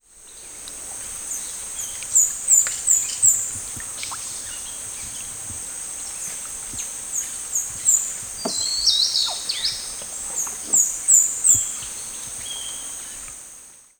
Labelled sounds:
Speckled Spinetail (Cranioleuca gutturata)
- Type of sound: song
- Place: Montsinéry-Tonnegrande, Rivière des Cascades, French Guiana
- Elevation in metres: 10
- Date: 2020-06-25 10:00